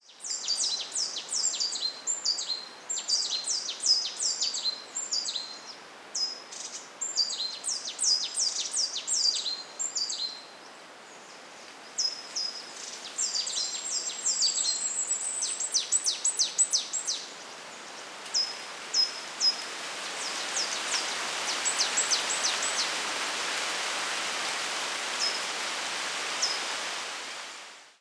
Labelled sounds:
Coal Tit (Periparus ater)
- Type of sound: call, song
- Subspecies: ledouci
- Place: Ain Soltane, Ghardimaou, Jendouba, Tunisia
- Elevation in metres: 900
- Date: 2016-02-23 17:15